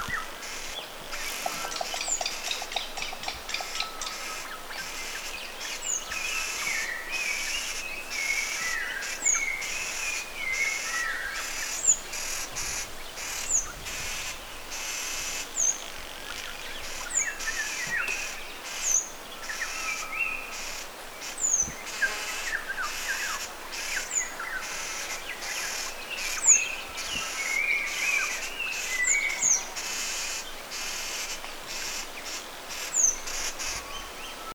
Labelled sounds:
White-breasted Cuckooshrike (Ceblepyris pectoralis)
- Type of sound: call